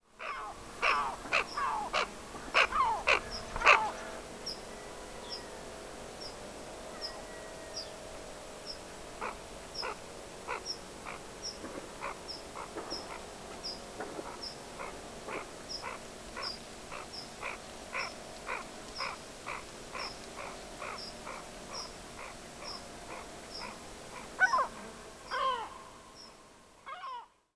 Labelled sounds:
Common Goldeneye (Bucephala clangula)
- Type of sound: flight call
- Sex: female
- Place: Iso Tolkansuo, Utajärvi, Pohjois-Pohjanmaa, Finland
- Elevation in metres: 130
- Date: 2021-10-19 06:50
- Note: First louder, then quieter